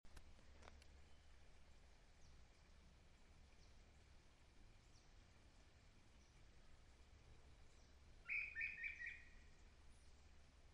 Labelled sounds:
Brown Tinamou (Crypturellus obsoletus)
- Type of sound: song
- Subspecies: punensis
- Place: Bosque Siberia, Santa Cruz, Bolivia
- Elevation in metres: 2600
- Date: 2016-09-10 08:30
- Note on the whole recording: At least two different birds